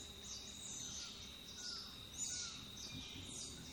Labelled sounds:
Masked Trogon (Trogon personatus)
- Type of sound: song
- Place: La Cumbre, Valle del Cauca, Colombia
- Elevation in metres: 2000
- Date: 2023-06-07 05:53